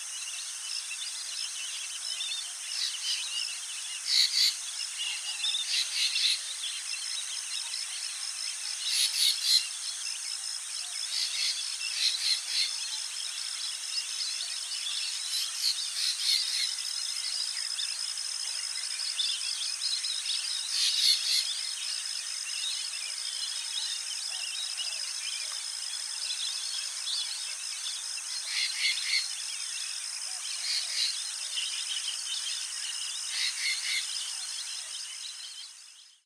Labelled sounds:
Racket-tailed Treepie (Crypsirina temia)
- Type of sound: call